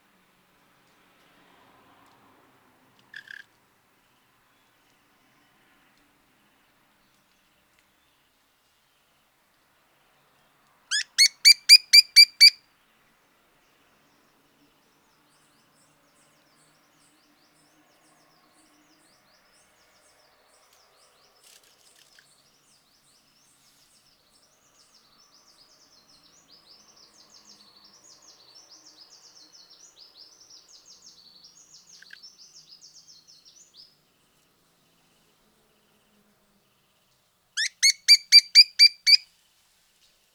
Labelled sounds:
Black-throated Tody-Tyrant (Hemitriccus granadensis)
- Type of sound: song